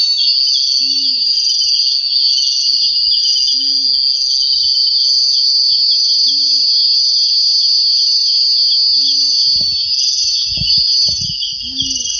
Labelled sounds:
Rufous Fishing Owl (Scotopelia ussheri)
- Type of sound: call